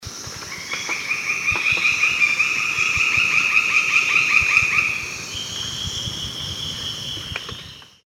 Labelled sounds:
Lineated Woodpecker (Dryocopus lineatus)
- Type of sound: song
- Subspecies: lineatus
- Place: Orellana: Añangu, s-bank Río Napo, Ecuador
- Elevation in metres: 220
- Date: 1992-09-10 7:15